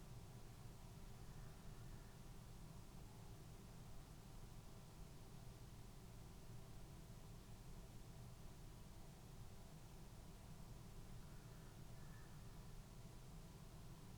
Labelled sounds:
Tawny Owl (Strix aluco)